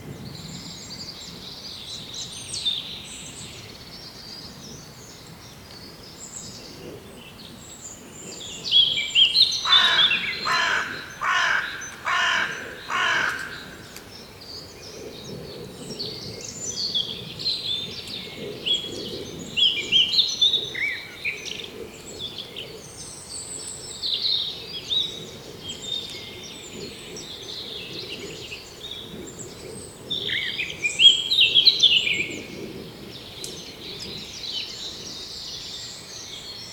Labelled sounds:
Eurasian Blackcap (Sylvia atricapilla)
- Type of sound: song